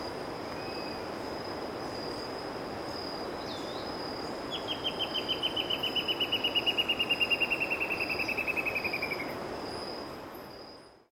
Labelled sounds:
White-browed Antbird (Myrmoborus leucophrys)
- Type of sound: song